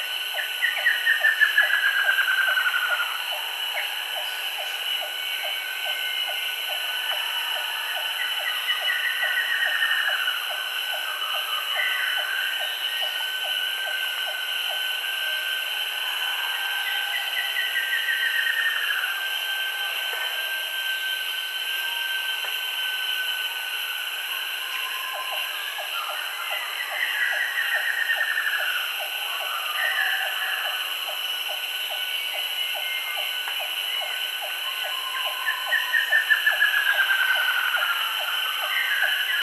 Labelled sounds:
Scarlet-rumped Trogon (Harpactes duvaucelii)
- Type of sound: song